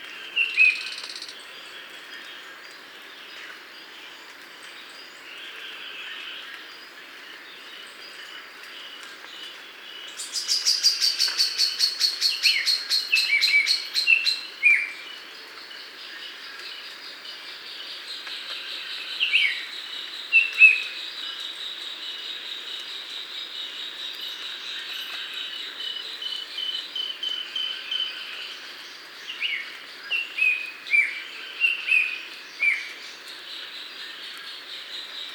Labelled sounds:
Red-crowned Ant Tanager (Habia rubica)
- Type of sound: song